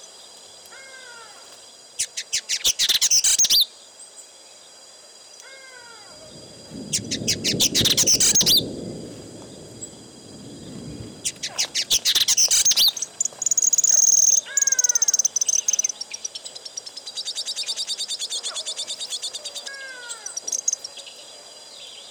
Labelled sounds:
Dusky Indigobird (Vidua funerea)
- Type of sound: song